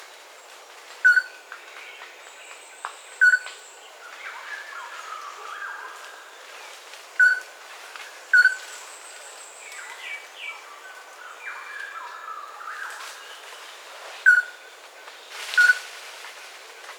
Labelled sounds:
Greater Racket-tailed Drongo (Dicrurus paradiseus)
- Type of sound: call
- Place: Bukit Batok Nature Park, Singapore
- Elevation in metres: 50
- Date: 2019-06-29 08:00
- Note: Stood underneath an individual who was vocalizing The sound of rustling leaves was from nearby macaques moving around HPF Noise Reduction